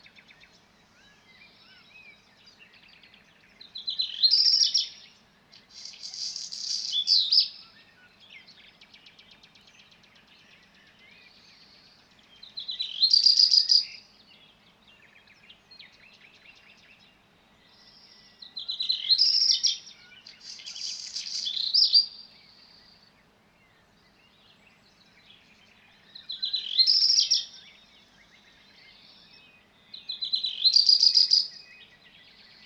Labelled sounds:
Black Redstart (Phoenicurus ochruros)
- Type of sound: song